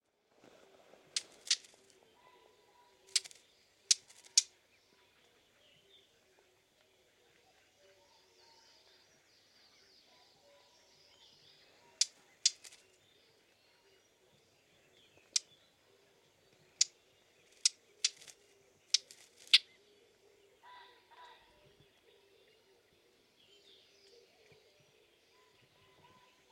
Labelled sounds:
Thick-billed Warbler (Arundinax aedon)
- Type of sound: alarm call
- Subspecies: stegmanni
- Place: Muraviovka Park, Russian Federation
- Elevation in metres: 120
- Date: 2016-05-31 05:03
- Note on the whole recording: calls in mist net